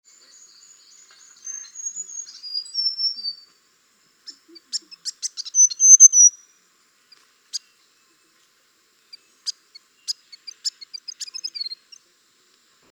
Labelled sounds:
Grey Fantail (Rhipidura albiscapa)
- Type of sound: song
- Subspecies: keasti
- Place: Mt Lewis, Atherton Tableland, Qld, Australia
- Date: 2011-12-23 09:38